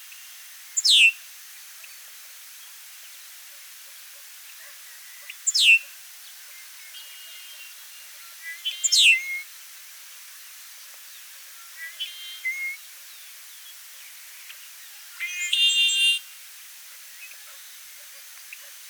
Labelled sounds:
Red-winged Blackbird (Agelaius phoeniceus)
- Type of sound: call